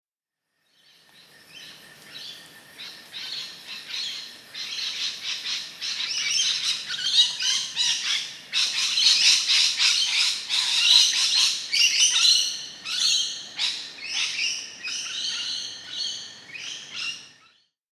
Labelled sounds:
Rainbow Lorikeet (Trichoglossus moluccanus)
- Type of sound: flight call
- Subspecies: moluccanus
- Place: Australia-, Australia
- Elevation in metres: 100
- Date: 2013-04-09 08:30